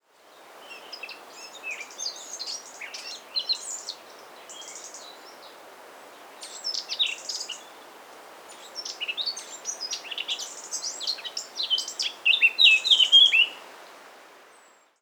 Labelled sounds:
Eurasian Blackcap (Sylvia atricapilla)
- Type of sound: song
- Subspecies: atricapilla
- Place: Salazac, Gard, Languedoc-Roussillon Midi-Pyrénées, France
- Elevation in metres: 260
- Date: 2016-06-09 20:35